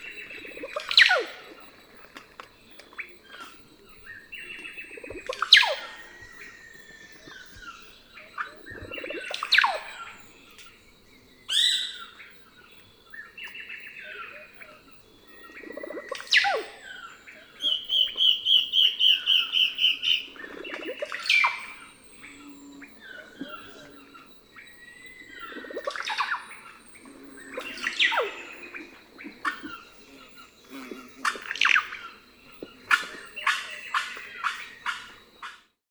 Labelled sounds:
Russet-backed Oropendola (Psarocolius angustifrons)